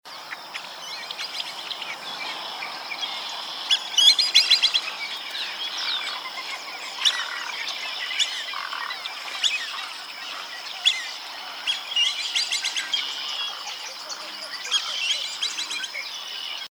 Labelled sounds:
Black-bellied Whistling Duck (Dendrocygna autumnalis)
- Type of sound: call
- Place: Pintail Loop, Cameron Prairie NWR, Cameron Parish, LA, United States
- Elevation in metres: 0
- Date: 2016-04-19 08:30
- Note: Natural alarm calls from a pair as they flew over freshwater marsh